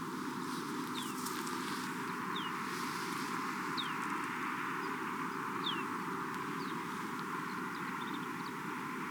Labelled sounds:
Snow Bunting (Plectrophenax nivalis)
- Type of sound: alarm call
- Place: Kortrijk, West Flanders, Flanders, Belgium
- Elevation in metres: 50
- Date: 2014-10-27 10:48